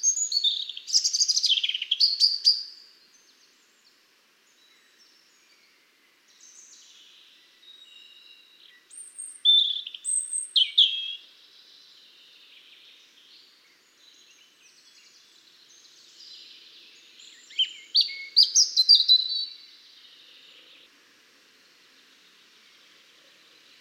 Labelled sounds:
European Robin (Erithacus rubecula)
- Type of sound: song